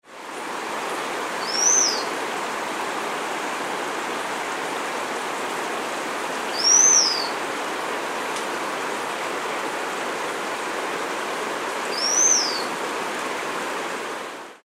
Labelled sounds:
Slaty-backed Chat-Tyrant (Ochthoeca cinnamomeiventris)
- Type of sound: song
- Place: Entrada Termales San Vicente, Santa Rosa de Cabal, Risaralda, Colombia
- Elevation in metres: 2400
- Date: 2019-07-06 11:00